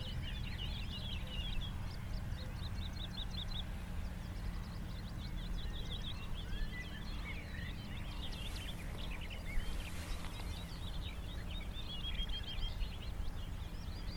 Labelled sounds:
Woodlark (Lullula arborea)
- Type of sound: song